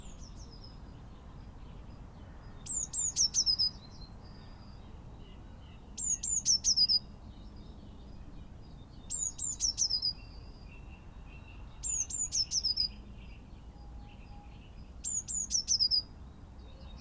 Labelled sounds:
Eurasian Blue Tit (Cyanistes caeruleus)
- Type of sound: call
- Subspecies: obscurus
- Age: adult
- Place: Ryedale District, (near Helperthorpe), North Yorkshire, England, United Kingdom
- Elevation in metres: 80
- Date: 2020-02-26 07:07
- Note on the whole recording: Blue tit call ... pre-amped mics in SASS to LS 14 ... not filtered ... background noise ... taken from extended recording